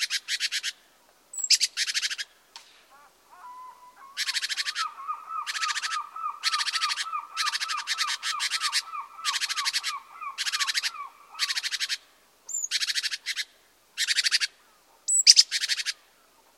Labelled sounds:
Great Tit (Parus major)